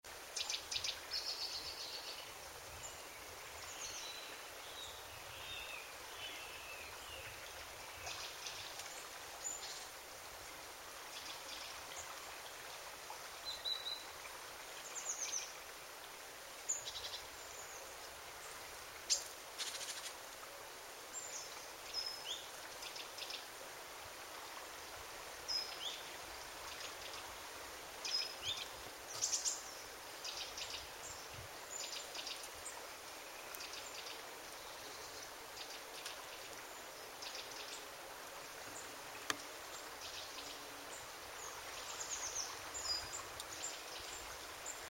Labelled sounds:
Eurasian Nuthatch (Sitta europaea)
- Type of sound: call
- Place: Le Teich, Gironde, Aquitaine, France
- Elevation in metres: 10